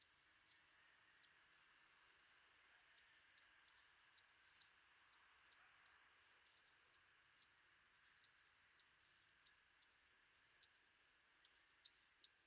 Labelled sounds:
MacGillivray's Warbler (Geothlypis tolmiei)
- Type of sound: call
- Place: San agustin Etla, Pequeña colina, Mexico
- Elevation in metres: 1700
- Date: 2022-01-03 09:00
- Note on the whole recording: wildtronics mono amplfied Tascam DR05